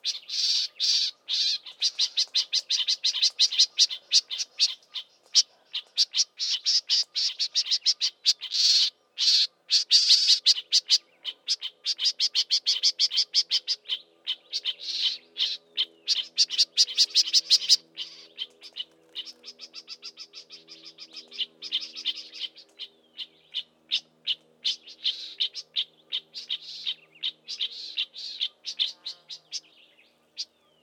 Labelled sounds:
Yellow-breasted Apalis (Apalis flavida)
- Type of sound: call, duet
- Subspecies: neglecta
- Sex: female, male
- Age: adult
- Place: Ndlambe Local Municipality (near Seafield), Western District, Eastern Cape, South Africa
- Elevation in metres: 80
- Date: 2021-02-19 09:00
- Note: Two birds responding to playback seem to be duetting. Recorded from a clump of bushes on the edge of a wooded stream in mid summer